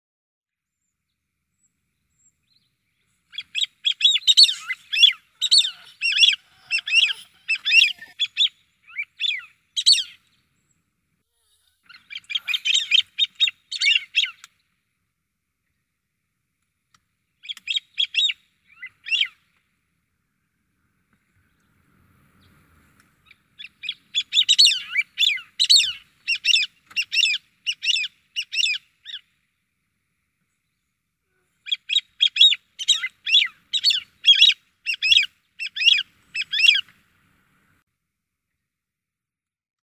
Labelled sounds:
Grey-winged Francolin (Scleroptila afra)
- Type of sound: song
- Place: Langebaan Country Estate, Western Cape, South Africa
- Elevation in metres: 10
- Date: 2017-02-20 17:00
- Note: Recorded with a Samsung phone. My kids were in the car, adding to the recording and my wife was shusshing them, but I managed to cut out most of the noise afterwards. Also reduced the wind noise some. Still right next to the car, and quite a loud bird. Calls from a small covey in strandveld habitat